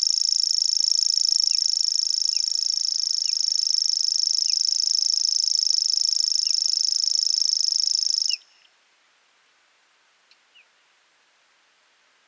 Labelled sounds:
Common Grasshopper Warbler (Locustella naevia)
- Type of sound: song